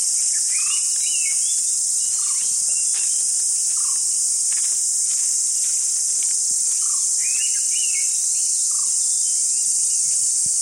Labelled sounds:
Indian Pitta (Pitta brachyura)
- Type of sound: song
- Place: Kalavande, Chiplun, India
- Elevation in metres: 130
- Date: 2011-05-01 07:20